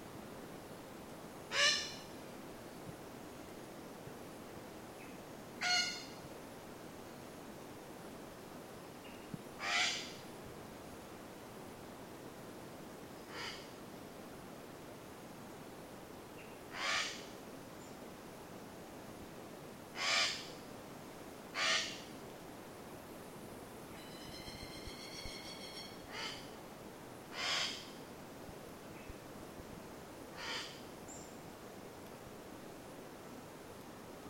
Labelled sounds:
Crimson Shining Parrot (Prosopeia splendens)
- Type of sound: call